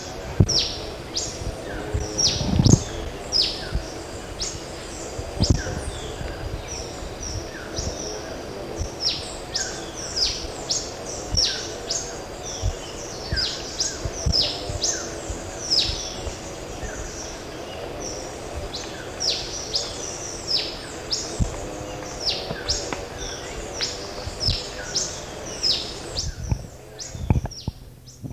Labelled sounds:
Yellow-throated Bush Tanager (Chlorospingus flavigularis)
- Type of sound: song
- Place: Camp 1 Mirador, Volcan Sumaco, Provincia de Napo, Ecuador
- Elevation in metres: 1600
- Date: 2003-11-06 16:00